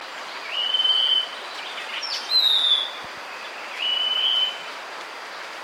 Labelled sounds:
Black-bibbed Monarch (Symposiachrus mundus)
- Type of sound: call
- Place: Mt Waiwuli near Letwurung, East Babar, Maluku Barat Daya, Maluku, Indonesia
- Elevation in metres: 300
- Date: 2011-08-11 09:00